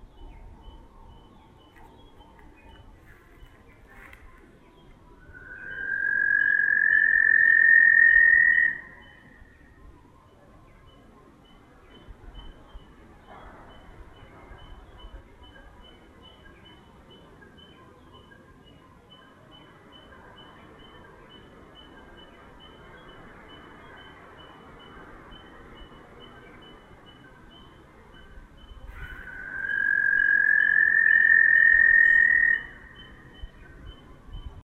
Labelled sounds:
Scaly-throated Honeyguide (Indicator variegatus)
- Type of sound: song